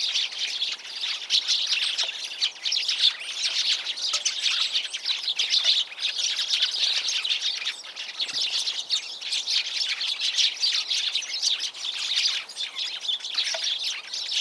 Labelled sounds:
Eurasian Tree Sparrow (Passer montanus)
- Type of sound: call